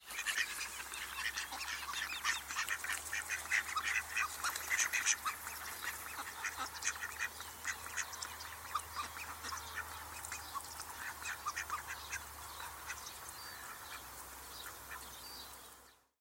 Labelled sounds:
Mallard (Anas platyrhynchos)
- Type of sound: call
- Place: Estuário do Âncora, Caminha, Viana do Castelo, Portugal
- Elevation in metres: 0
- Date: 2022-08-09 07:16